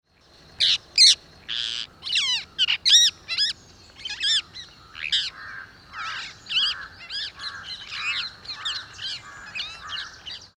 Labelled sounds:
Rose-ringed Parakeet (Psittacula krameri)
- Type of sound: call
- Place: GKVK Campus, Bangalore, Karnataka, India
- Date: 2019-04-02 6:15